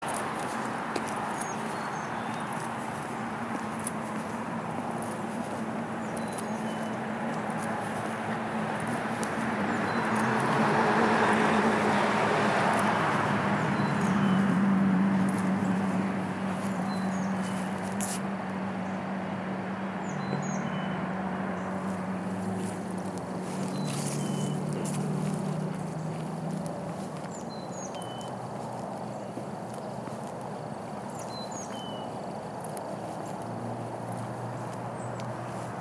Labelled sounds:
Carolina Chickadee (Poecile carolinensis)
- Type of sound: song
- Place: Hahira, Lowndes County, Georgia, United States
- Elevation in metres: 60
- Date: 2016-12-15 09:15